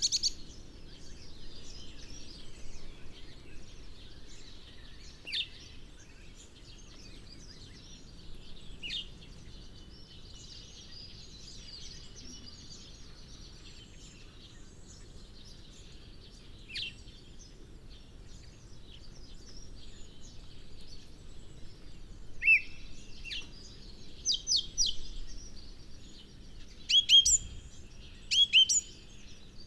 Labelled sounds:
Song Thrush (Turdus philomelos)
- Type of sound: song